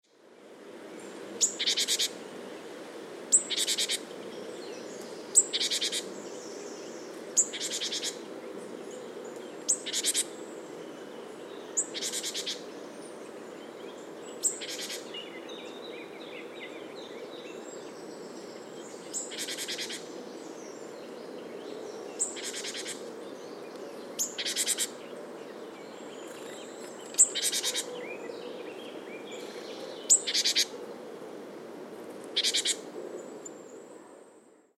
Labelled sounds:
Great Tit (Parus major)
- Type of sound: call
- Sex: male
- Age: adult
- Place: Piñeiral do faro, Illa de Arousa, Galicia, Spain
- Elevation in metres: 10
- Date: 2023-02-20 12:30